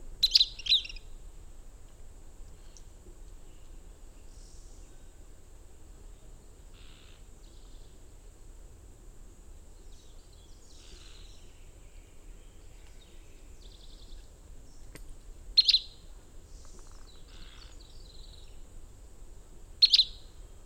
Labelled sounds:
Buff-breasted Flycatcher (Empidonax fulvifrons)
- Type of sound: song
- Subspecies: rubicundus
- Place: La grande Palapa Milpa Alta (near Ciudad de México), Ciudad de México, Mexico
- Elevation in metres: 2900
- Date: 2016-06-26 12:00
- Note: wildtronics mono amplified DR 05 Pine oak forest